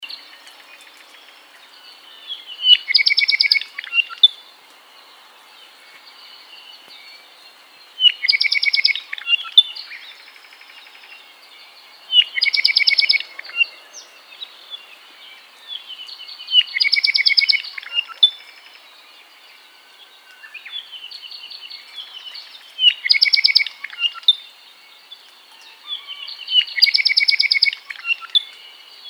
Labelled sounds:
Apapane (Himatione sanguinea)
- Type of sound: song
- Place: Kilauea Lodge, Volcano NP, Hawai'i (Big Island), HA, United States
- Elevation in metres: 1100
- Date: 2014-04-11 06:30
- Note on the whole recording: Natural song from a bird perched about 4m up in disturbed montane wet forest around Volcano village. This individual progressed through several song-types before finally flying